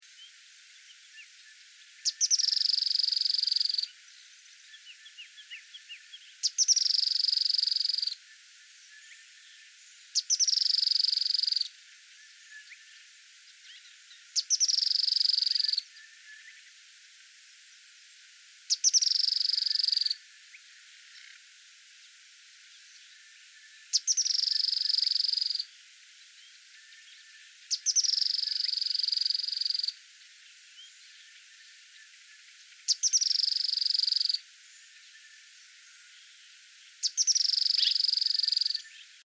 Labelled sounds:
Namaqua Warbler (Phragmacia substriata)
- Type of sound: song
- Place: Karoo National Park, Central Karoo DC, Western Cape, South Africa
- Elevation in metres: 900
- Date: 2011-09-30 07:30
- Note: Single bird seen calling from tree. Habitat: tree lined wet drift in arid Karoo National Park. Recording filtered to remove wind and water noise; some other species audible in background